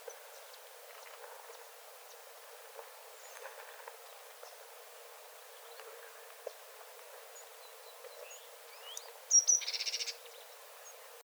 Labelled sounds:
White-naped Tit (Machlolophus nuchalis)
- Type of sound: song